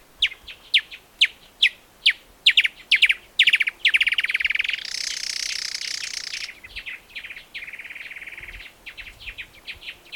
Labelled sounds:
Common Bush Tanager (Chlorospingus flavopectus)
- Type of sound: song